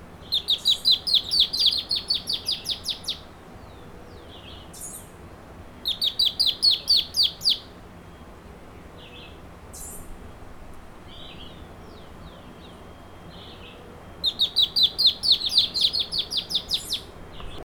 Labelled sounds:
Black-throated Antbird (Myrmophylax atrothorax)
- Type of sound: song